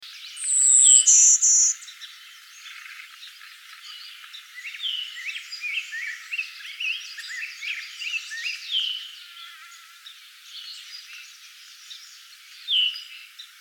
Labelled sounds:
Golden-winged Warbler (Vermivora chrysoptera)
- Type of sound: song
- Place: Tamarac NWR, Becker Co., Minnesota, United States
- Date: 2007-06-14 05:50
- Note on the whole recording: with two buzz notes after introductory note